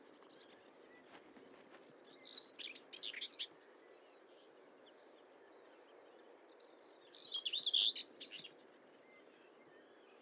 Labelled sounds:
Common Whitethroat (Curruca communis)